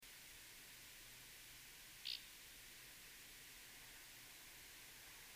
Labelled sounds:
Dickcissel (Spiza americana)
- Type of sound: flight call, nocturnal
- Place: Elkins Park, PA, United States
- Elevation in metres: 60
- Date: 2015-05-08 01:40